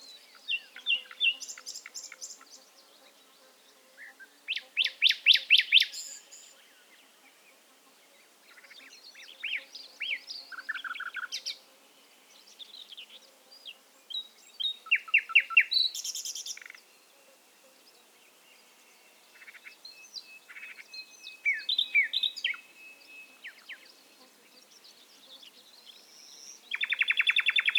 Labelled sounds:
Common Nightingale (Luscinia megarhynchos)
- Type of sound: song